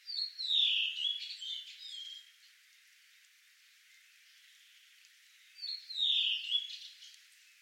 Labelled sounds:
Redwing (Turdus iliacus)
- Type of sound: dialect, song
- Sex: male
- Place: Kirkesdalen, Målselv, Troms, Norway
- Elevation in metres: 220
- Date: 2014-05-30 06:00